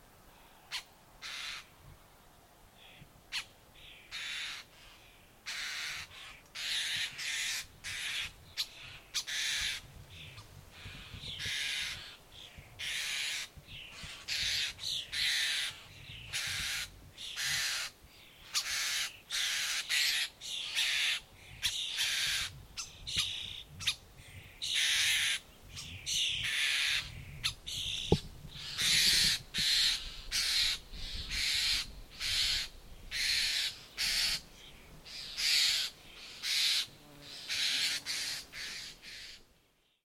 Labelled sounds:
Common Starling (Sturnus vulgaris)